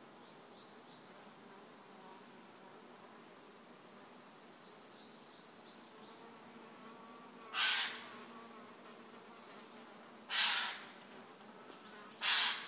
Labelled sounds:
Eurasian Jay (Garrulus glandarius)
- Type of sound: call